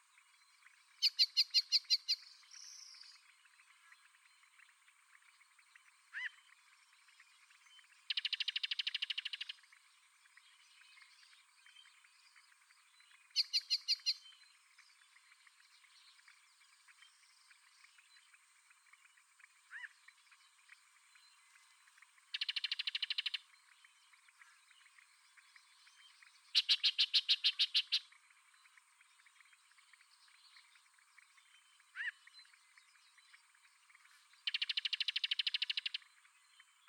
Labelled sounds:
Yellow-breasted Chat (Icteria virens)
- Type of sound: song